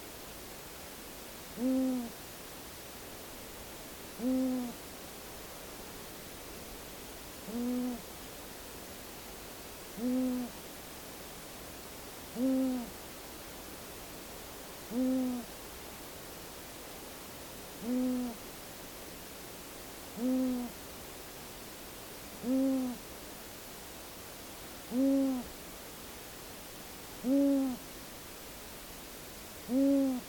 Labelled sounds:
Long-eared Owl (Asio otus)